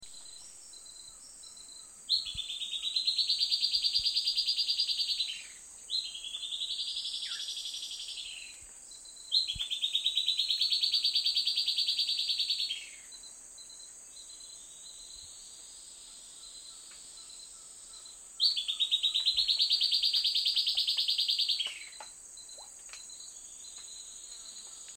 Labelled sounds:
Silvered Antbird (Sclateria naevia)
- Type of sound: call
- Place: Musacarucha, Loreto, Peru
- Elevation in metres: 150
- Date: 2013-06-04